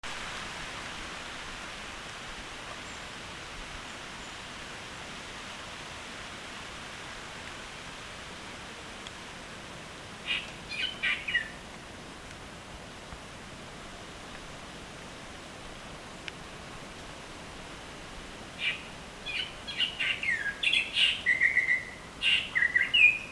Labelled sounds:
Southern Marquesan Reed Warbler (Acrocephalus mendanae)
- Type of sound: song
- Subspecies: mendanae
- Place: Vaipahu-Motopu Rd., Tahuata, Marquesas Is., French Polynesia, France
- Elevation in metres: 200
- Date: 2011-02-01 9:00